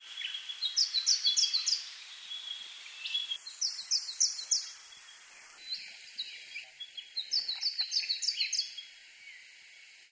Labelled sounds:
Mistletoebird (Dicaeum hirundinaceum)
- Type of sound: call
- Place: Glen Davis, New South Wales, Australia
- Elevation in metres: 420
- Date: 2016-10-29 10:30